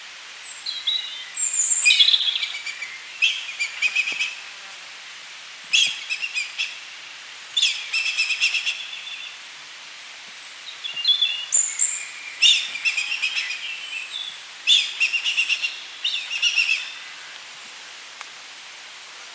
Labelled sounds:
Black Kite (Milvus migrans)
- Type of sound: flight call
- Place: Montardon, Pyrénées-Atlantiques, Aquitaine, France
- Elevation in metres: 200
- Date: 2013-06-14 10:00
- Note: 2 Milvus migrans flying from the top of big oaks. The site is a zone of reproduction of this species